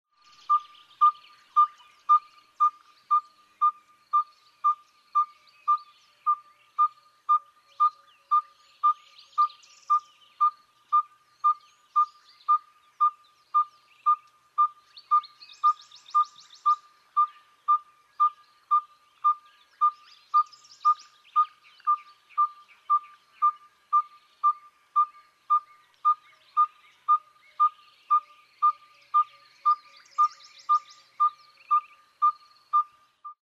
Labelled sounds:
Red-fronted Tinkerbird (Pogoniulus pusillus)
- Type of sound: song